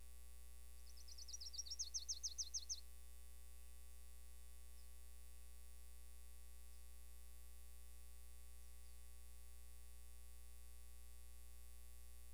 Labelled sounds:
Lucy's Warbler (Leiothlypis luciae)
- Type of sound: song